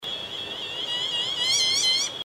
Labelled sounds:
Great-tailed Grackle (Quiscalus mexicanus)
- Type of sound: song
- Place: La Laguna Lodge, Lake Atitlan, Guatemala
- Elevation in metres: 1600
- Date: 2013-03-09 10:30
- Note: Several birds foraging around the grounds of the lodge and in the trees next to the lake